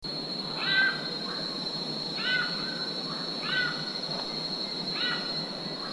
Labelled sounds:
White-necked Thrush (Turdus albicollis)
- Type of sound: call
- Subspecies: albicollis
- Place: Monte Alegre, Telêmaco Borba, Paraná, Brazil
- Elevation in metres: 850
- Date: 2016-03-02 07:00
- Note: FCF01593 - Fonoteca Casa da Floresta